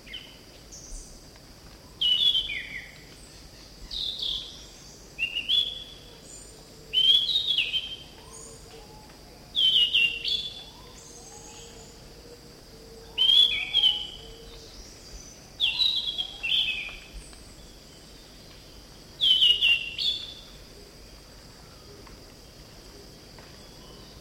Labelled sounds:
Orange-sided Thrush (Geokichla peronii)
- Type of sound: song